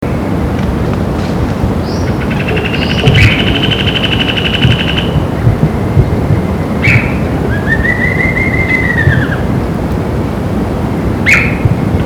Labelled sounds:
Yellow-eared Woodpecker (Veniliornis maculifrons)
- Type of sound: song
- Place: Taquara City Park - Duque de Caxias - RJ, Brazil
- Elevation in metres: 400
- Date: 2005-06-26 11:30